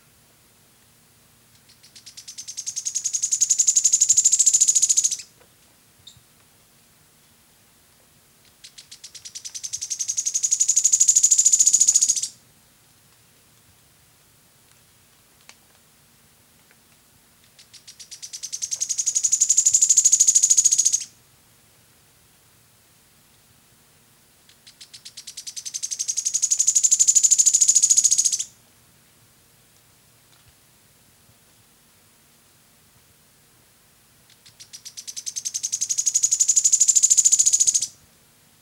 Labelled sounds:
Sharp-tailed Streamcreeper (Lochmias nematura)
- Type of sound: song